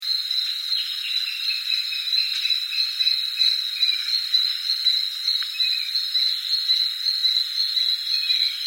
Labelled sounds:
White-bellied Pygmy Tyrant (Myiornis albiventris)
- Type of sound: call, song
- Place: Serranía Pilón, Pilón Lajas Biosphere Reserve, Beni, Bolivia
- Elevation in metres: 350
- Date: 1997-06-12 6:57
- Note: Bird was not seen. At 975 m